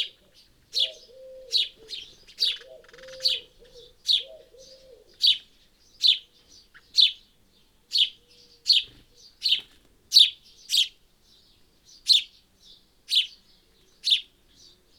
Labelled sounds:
Eurasian Tree Sparrow (Passer montanus)
- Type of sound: call